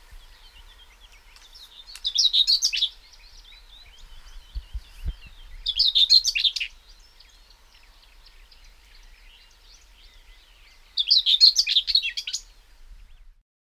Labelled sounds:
Common Whitethroat (Curruca communis)